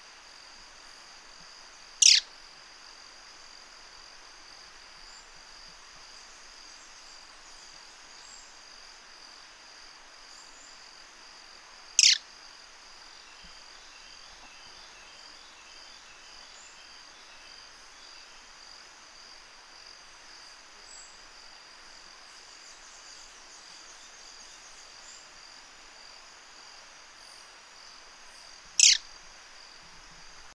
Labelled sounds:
Orange-collared Manakin (Manacus aurantiacus)
- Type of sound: call